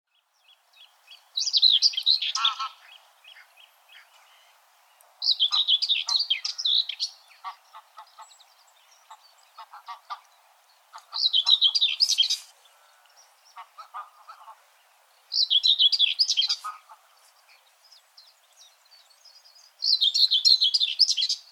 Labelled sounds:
Common Whitethroat (Curruca communis)
- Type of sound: alarm call, song
- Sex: male
- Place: Buytenpark west, Zoetermeer, ZH, Netherlands
- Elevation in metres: -4
- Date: 2014-06-26 05:45